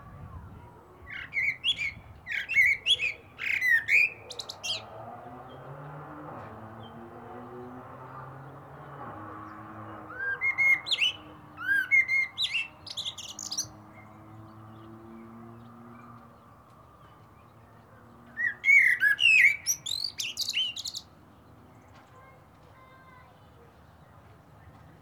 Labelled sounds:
Common Blackbird (Turdus merula)